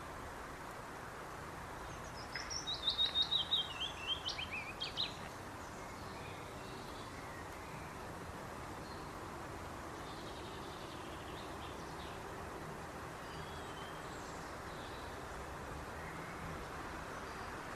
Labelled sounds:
Willow Warbler (Phylloscopus trochilus)
- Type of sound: song